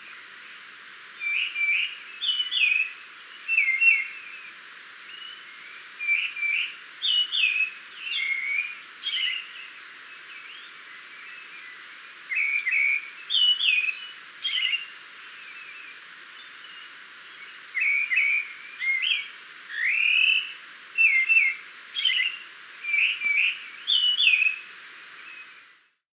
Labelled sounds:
Pale-vented Thrush (Turdus obsoletus)
- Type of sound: song